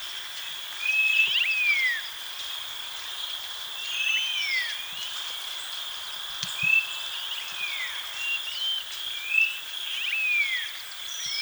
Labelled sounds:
Chestnut-sided Shrike-Vireo (Vireolanius melitophrys)
- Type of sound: song
- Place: San Pablo Etla, San Pablo Etla, Oaxaca, Mexico
- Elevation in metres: 2300
- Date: 2023-07-01 06:11